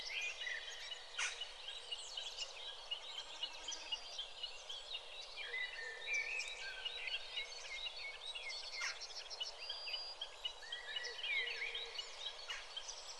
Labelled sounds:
Western Jackdaw (Coloeus monedula)
- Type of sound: flight call
- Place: Gmina Jeziorzany (near Blizocin), Lubartów County, Lublin Voivodeship, Poland
- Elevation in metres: 130
- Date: 2022-04-25 07:20